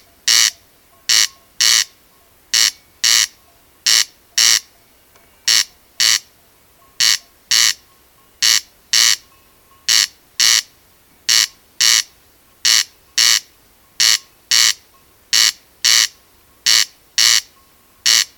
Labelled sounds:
Corn Crake (Crex crex)
- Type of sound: song